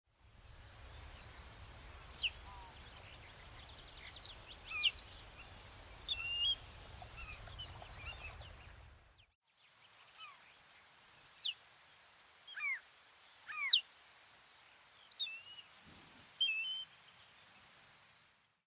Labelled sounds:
Western Osprey (Pandion haliaetus)
- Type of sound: flight call
- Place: Skåraviken, Nyköping Municipality, Södermanlands län, Sweden
- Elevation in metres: 20
- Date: 2022-06-07